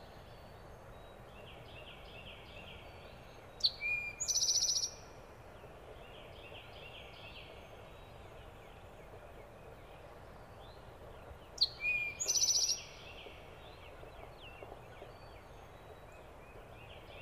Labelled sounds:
Eastern Towhee (Pipilo erythrophthalmus)